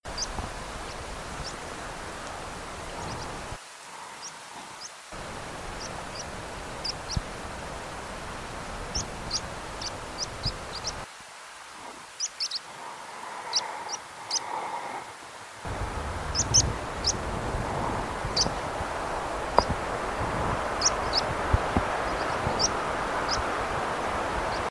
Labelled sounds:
Meadow Pipit (Anthus pratensis)
- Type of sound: flight call
- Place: Gedser, Kroghage, Denmark
- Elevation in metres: 3
- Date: 2017-11-04 09:19